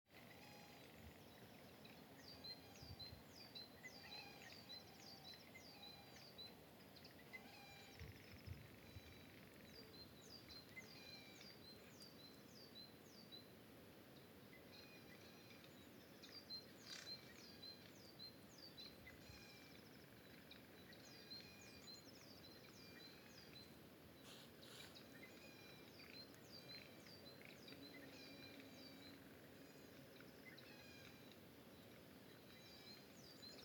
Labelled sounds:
Eurasian Jay (Garrulus glandarius)
- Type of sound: call, imitation
- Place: San Giovanni in Fiore, Province of Cosenza, Calabria, Italy
- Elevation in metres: 700
- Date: 2024-04-09 10:09